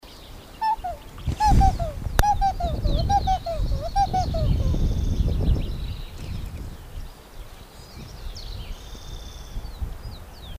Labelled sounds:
White-throated Tapaculo (Scelorchilus albicollis)
- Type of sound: song
- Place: Limari estuary, Chile
- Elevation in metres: 40
- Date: 2008-10-13 08:30